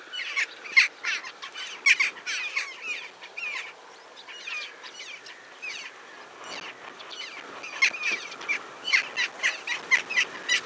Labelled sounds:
Daurian Jackdaw (Coloeus dauuricus)
- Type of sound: call, song
- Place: Road to Teplie Ozera, Irkutsk Oblast, Russian Federation
- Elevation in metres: 480
- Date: 2019-06-21 05:00